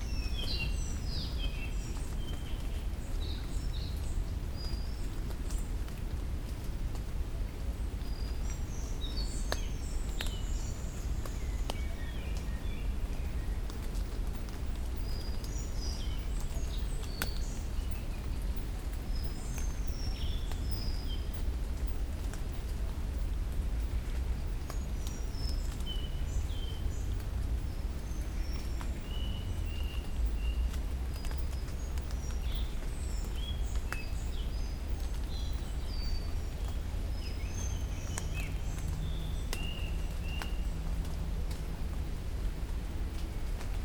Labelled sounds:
Collared Flycatcher (Ficedula albicollis)
- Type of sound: song